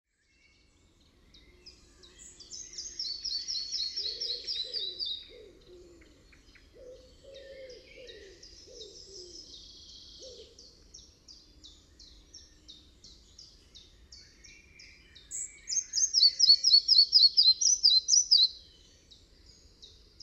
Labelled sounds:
Red-breasted Flycatcher (Ficedula parva)
- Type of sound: song
- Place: Hallands Väderö, Sweden
- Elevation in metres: 20
- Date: 2020-06-16 06:00
- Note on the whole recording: Bird without any red or orange on throat or breast